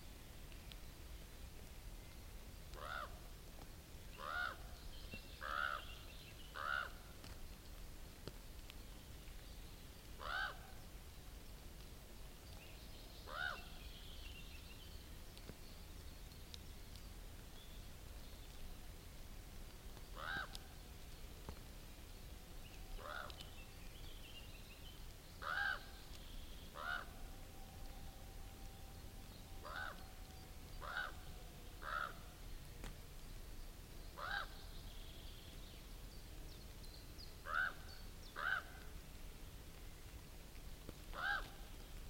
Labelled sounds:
Northern Raven (Corvus corax)